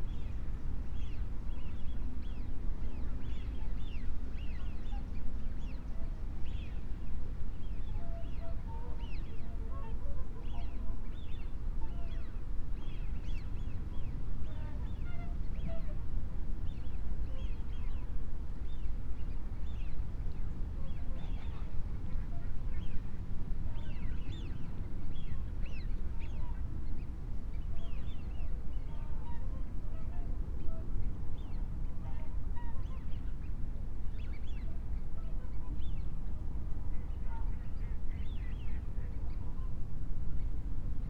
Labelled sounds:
Eurasian Wigeon (Mareca penelope)